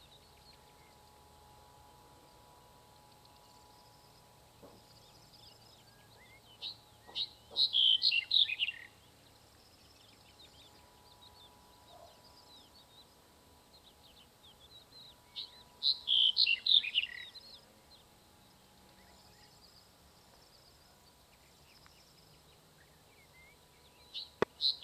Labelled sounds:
Black-headed Bunting (Emberiza melanocephala)
- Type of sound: song